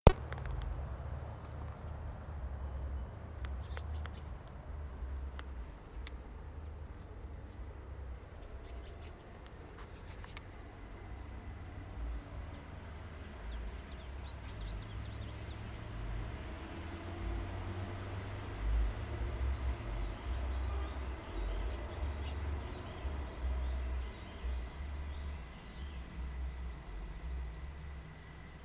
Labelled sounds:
Scarlet-rumped Tanager (Ramphocelus passerinii)
- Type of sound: masl approx call
- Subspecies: costaricensis
- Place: Casa Botanica Near San Vito, Costa Rica
- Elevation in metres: 1000
- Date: 2019-03-04 17:30